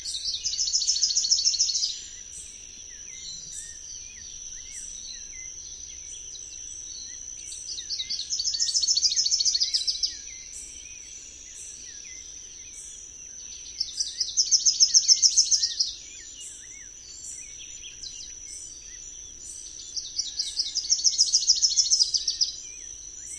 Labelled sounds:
Rufous-capped Warbler (Basileuterus rufifrons)
- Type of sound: song
- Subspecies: salvini
- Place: Mecayapan, Mecayapan, Veracruz, Mexico
- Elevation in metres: 320
- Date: 2017-06-27 09:00